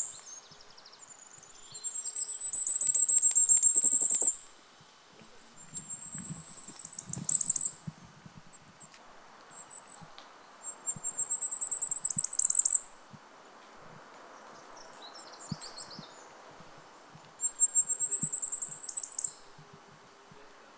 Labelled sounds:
Common Firecrest (Regulus ignicapilla)